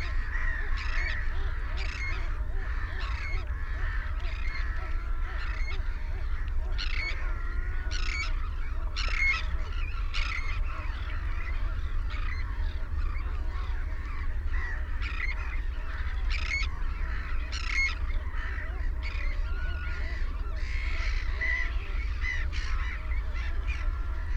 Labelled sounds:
Sandwich Tern (Thalasseus sandvicensis)